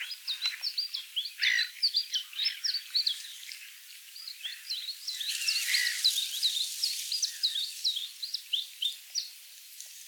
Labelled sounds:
Common Chiffchaff (Phylloscopus collybita)
- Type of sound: song
- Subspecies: tristis
- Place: Vauvert, Gard, Occitanie, France
- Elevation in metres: 0
- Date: 2017-03-11 06:30